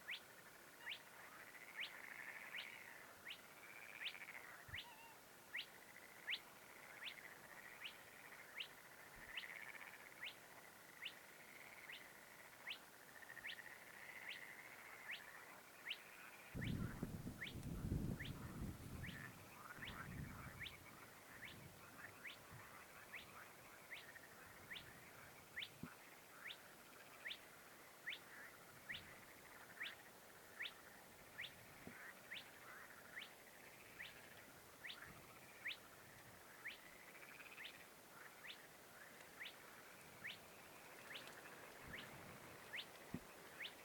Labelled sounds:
Spotted Crake (Porzana porzana)
- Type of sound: song